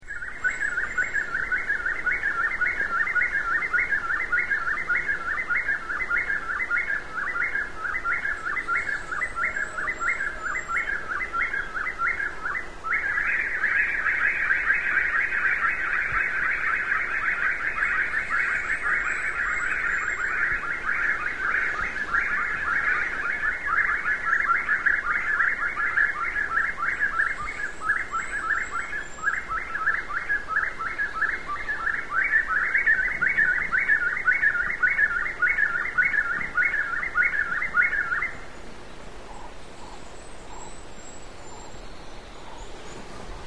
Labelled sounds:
Stripe-faced Wood Quail (Odontophorus balliviani)
- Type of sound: call, song
- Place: Río Milluni low camp, near Titi Amaya; Inquisivi, La Paz, Bolivia
- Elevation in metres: 3100
- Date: 1993-11-22 6:00